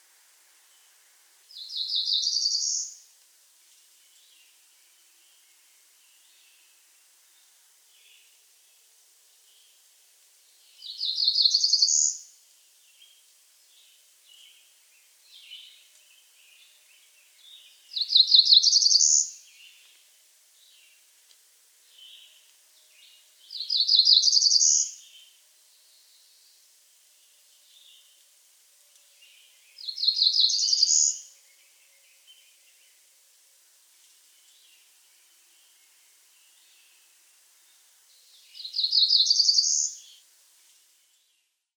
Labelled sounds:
Cerulean Warbler (Setophaga cerulea)
- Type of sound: song